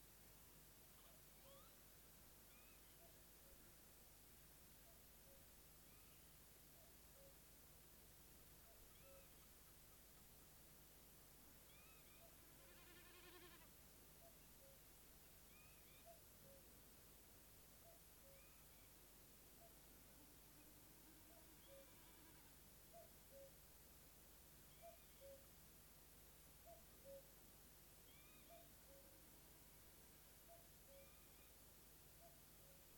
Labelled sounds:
Common Snipe (Gallinago gallinago)